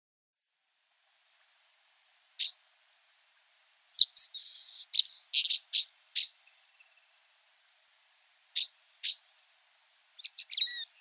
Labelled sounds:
White-browed Blackbird (Leistes superciliaris)
- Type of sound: song
- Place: Bajos Submeridionales (alrededores Laguna ElPalmar), La Ciguena, Vera, Santa Fe, Argentina
- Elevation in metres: 60